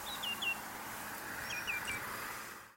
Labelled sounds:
Common Greenshank (Tringa nebularia)
- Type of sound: call
- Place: Sapal do Coura, Caminha, Viana do Castelo, Portugal
- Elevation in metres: 0
- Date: 2022-10-02 09:17